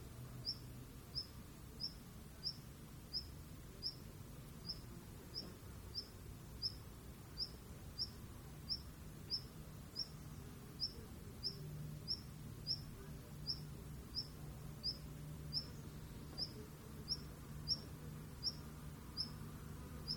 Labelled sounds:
Black Redstart (Phoenicurus ochruros)
- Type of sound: call